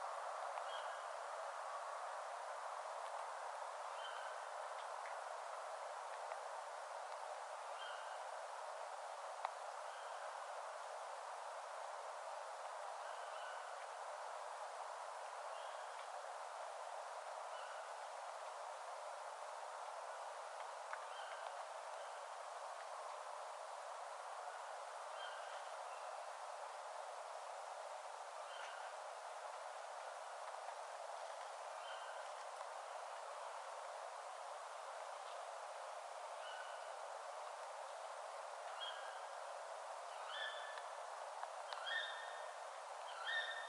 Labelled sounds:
Tawny Owl (Strix aluco)
- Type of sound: call